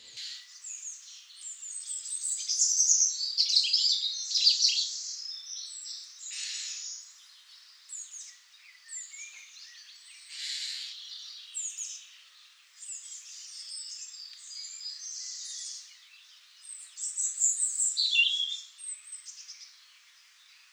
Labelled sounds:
European Robin (Erithacus rubecula)
- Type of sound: song
- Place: Arrondissement de Vannes (near Réminiac), Morbihan, Bretagne, rue de l'Étang, France
- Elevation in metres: 90
- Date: 2022-06-03 14:07